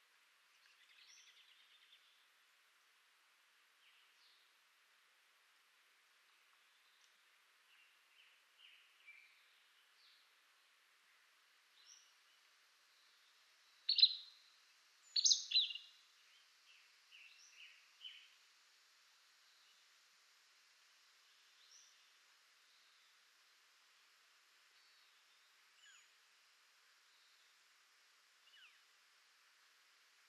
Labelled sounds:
Buff-breasted Flycatcher (Empidonax fulvifrons)
- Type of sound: song phrases